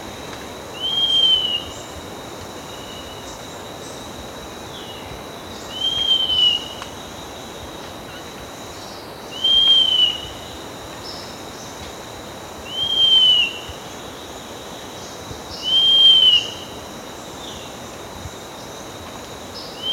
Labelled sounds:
Tawny-crowned Greenlet (Tunchiornis ochraceiceps)
- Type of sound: song